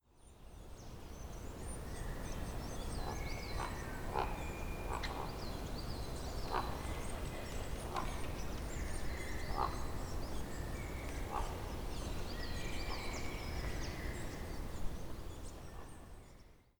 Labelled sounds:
Northern Raven (Corvus corax)
- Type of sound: flight call
- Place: Naturpark Stromberg-Heuchelberg, Baden-Württemberg, Germany
- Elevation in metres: 420
- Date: 2017-04-07 16:44